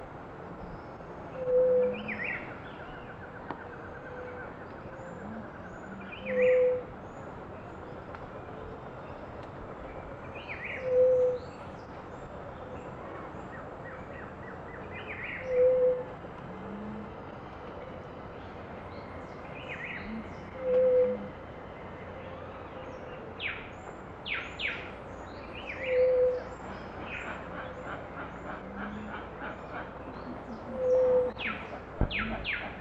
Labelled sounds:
Grey-fronted Dove (Leptotila rufaxilla)
- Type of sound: song
- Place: Finca Altamira, Vereda Guaracuara, San Luis de Palenque, Casanare, Colombia
- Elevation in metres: 170
- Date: 2012-07-14 12:00
- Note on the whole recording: Bosque galeria.Reference:OHMJPLFA2120